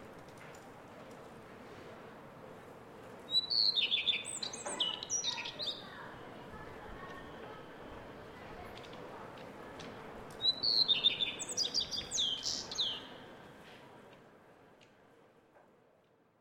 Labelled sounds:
Common Redstart (Phoenicurus phoenicurus)
- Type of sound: song